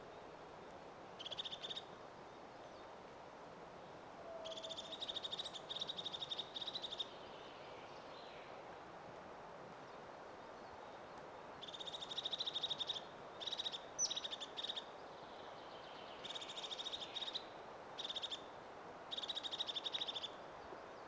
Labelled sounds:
European Crested Tit (Lophophanes cristatus)
- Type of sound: alarm call
- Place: Gmina Bliżyn (near Bliżyn), Skarżysko County, Świętokrzyskie Voivodeship, Poland
- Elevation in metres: 260
- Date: 2022-04-22 09:00